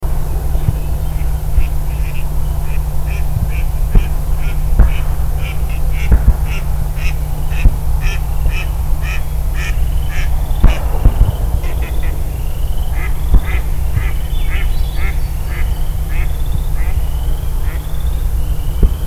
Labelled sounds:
Mallard (Anas platyrhynchos)
- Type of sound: call
- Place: Wood Buffalo (near Fort McMurray), Division No. 16, Alberta, Canada
- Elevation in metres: 260
- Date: 2013-06-16 22:00